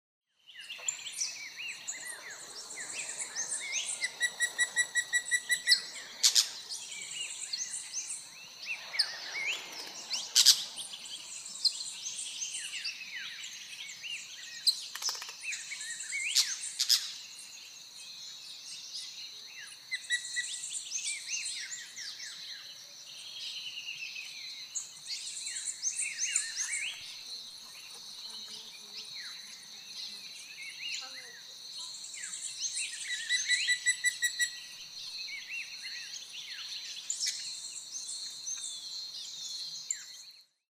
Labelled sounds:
Spot-breasted Woodpecker (Colaptes punctigula)
- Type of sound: song
- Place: Reserva Natural la Primavera, Ibagué, Tolima, Colombia
- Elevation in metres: 1100
- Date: 2017-08-30 08:30